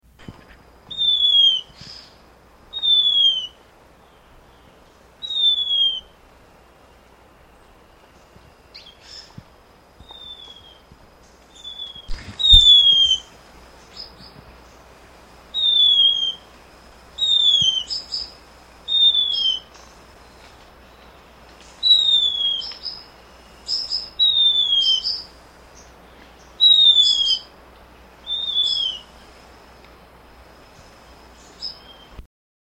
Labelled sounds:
Unicolored Antwren (Myrmotherula unicolor)
- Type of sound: call
- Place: Reserva Ecológica de Guapiaçu, RJ, Brazil
- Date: 2006-07-04 11:50